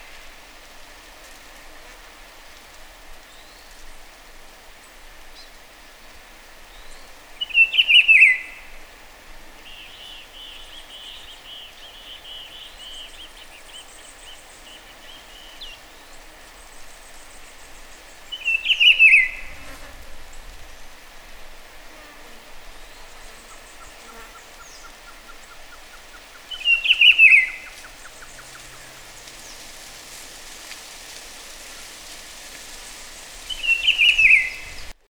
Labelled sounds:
Rufous-browed Peppershrike (Cyclarhis gujanensis)
- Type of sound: canto